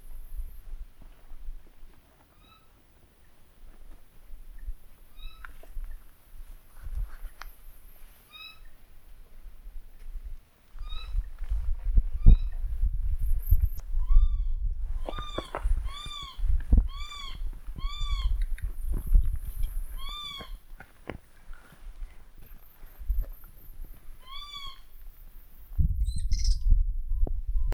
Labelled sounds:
Unspotted Saw-whet Owl (Aegolius ridgwayi)
- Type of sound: call
- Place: Volcan Baru National Park, Boquete, Chiriqui, Panama
- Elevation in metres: 2500
- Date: 2017-11-26 19:42